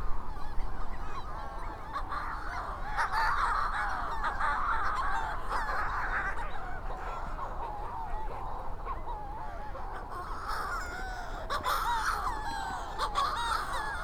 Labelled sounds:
Manx Shearwater (Puffinus puffinus)